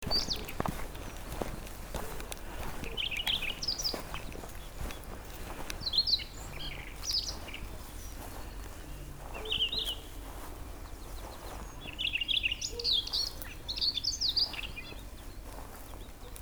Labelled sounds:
Siberian Rubythroat (Calliope calliope)
- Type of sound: song
- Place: Khonuu, Momskiy Natsional'nyy Ulus, Respublika Sakha (Yakutiya), Russian Federation
- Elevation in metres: 200
- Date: 2021-06-04 01:00